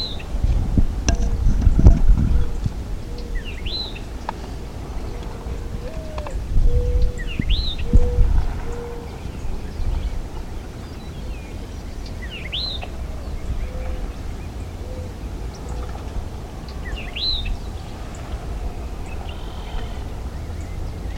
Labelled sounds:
White-eyed Vireo (Vireo griseus)
- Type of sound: song